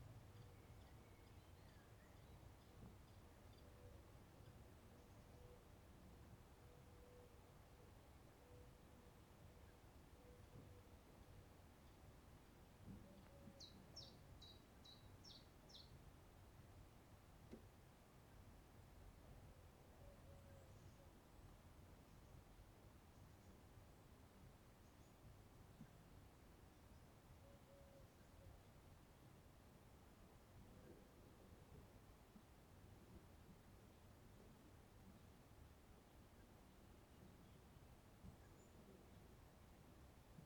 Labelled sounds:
Common Chiffchaff (Phylloscopus collybita)